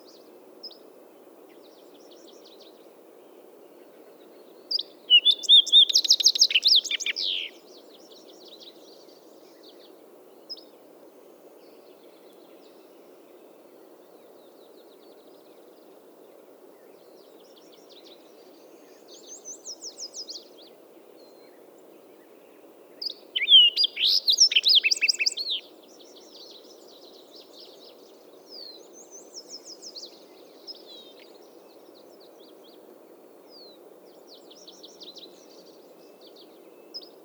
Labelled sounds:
Thick-billed Fox Sparrow (Passerella megarhyncha)
- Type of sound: song